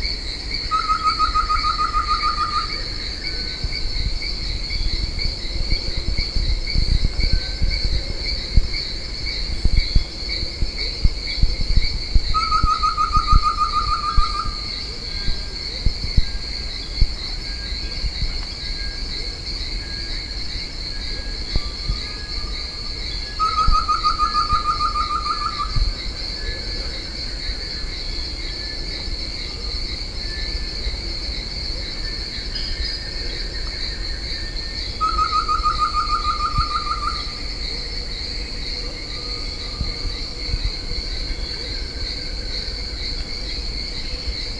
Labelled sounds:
Amazonian Pygmy Owl (Glaucidium hardyi)
- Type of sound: song